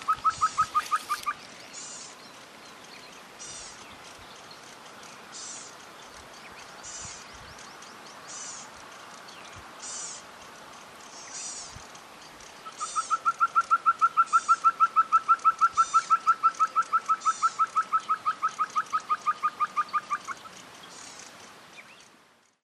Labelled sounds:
Pacific Pygmy Owl (Glaucidium peruanum)
- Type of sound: song